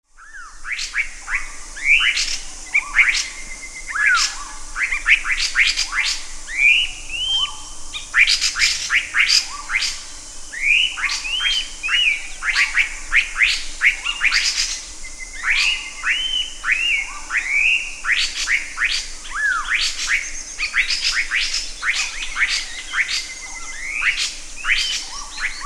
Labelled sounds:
Coral-billed Scimitar Babbler (Pomatorhinus ferruginosus)
- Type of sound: call, song
- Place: Mang Den, Vietnam
- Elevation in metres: 1250